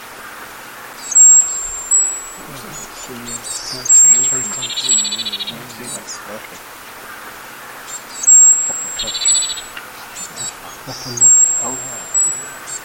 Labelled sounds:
Maroon-backed Accentor (Prunella immaculata)
- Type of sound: song
- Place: Bei Zha Forest Reserve, Qinghai, China
- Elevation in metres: 4000
- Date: 2014-07-08 10:30